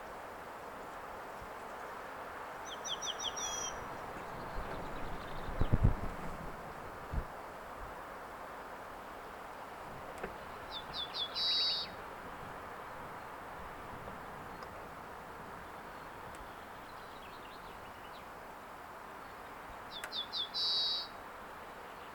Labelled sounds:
Cretzschmar's Bunting (Emberiza caesia)
- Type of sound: song